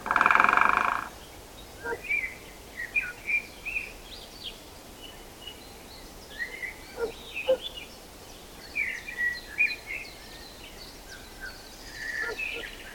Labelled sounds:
Syrian Woodpecker (Dendrocopos syriacus)
- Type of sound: drumming
- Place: Borovata gora, Strelcha, Pazardzhik Province, Bulgaria
- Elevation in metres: 480
- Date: 2015-06-09 17:16
- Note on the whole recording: A Syrian Woodpecker drumming in a forest of Black Pine. 19 drumming phrases. The original recording (MP4) is 10:30 minutes and contains 30 drumming phrases but a 4-minute interval had to be cut because an imbecile with a cross motorbike came along and ruined my recording